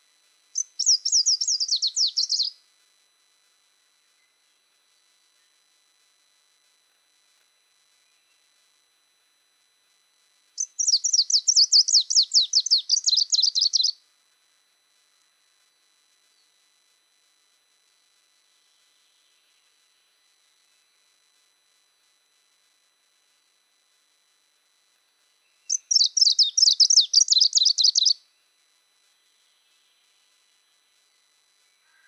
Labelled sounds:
Greenish Warbler (Phylloscopus trochiloides)
- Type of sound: song